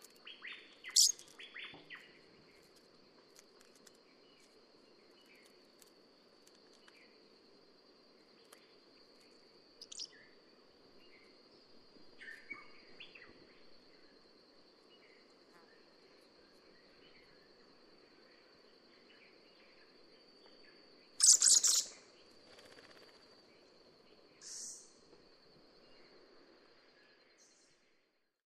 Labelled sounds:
Collared Lory (Vini solitaria)
- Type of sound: call